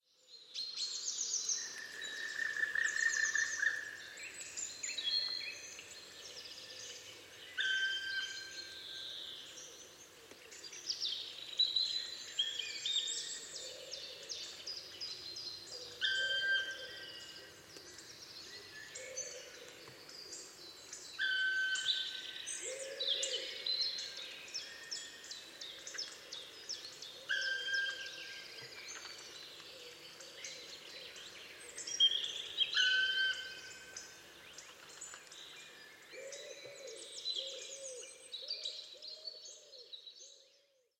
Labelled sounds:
Black Woodpecker (Dryocopus martius)
- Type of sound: call, flight call
- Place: Olizy-Primat, Ardennes, Champagne-Ardenne, France
- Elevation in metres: 160
- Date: 2015-04-09 16:00